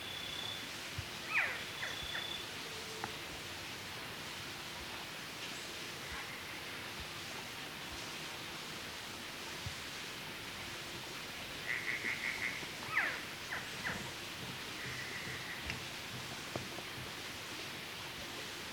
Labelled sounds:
White-tipped Quetzal (Pharomachrus fulgidus)
- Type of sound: call